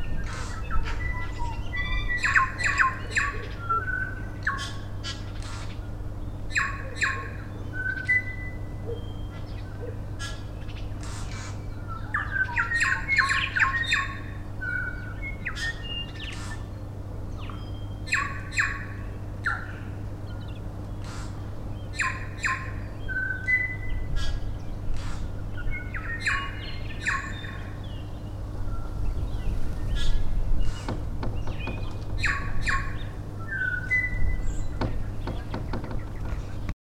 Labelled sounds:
New Zealand Bellbird (Anthornis melanura)